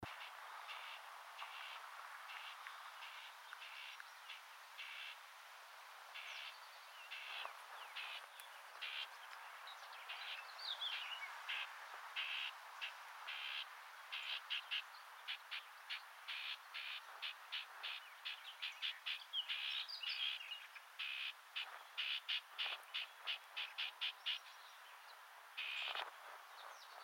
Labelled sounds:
Common Whitethroat (Curruca communis)
- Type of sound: alarm call
- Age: adult
- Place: Wrocław Voivodeship (near Wrocław), Wrocław, Dolnośląskie, Poland
- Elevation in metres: 120
- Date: 2021-06-17 09:30
- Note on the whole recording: Noises below 500 Hz were removed from the recording